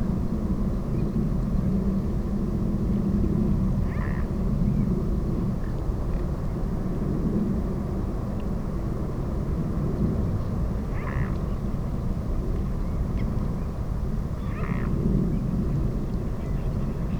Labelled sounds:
Mute Swan (Cygnus olor)
- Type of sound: call
- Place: Tacumshin Lake (East End), County Wexford, Ireland
- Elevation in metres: 0
- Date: 2023-01-28 23:30
- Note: 3 calls of Bird feeding near the mike